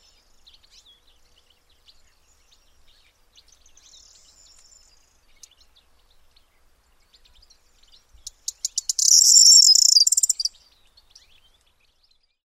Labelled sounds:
Corn Bunting (Emberiza calandra)
- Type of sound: song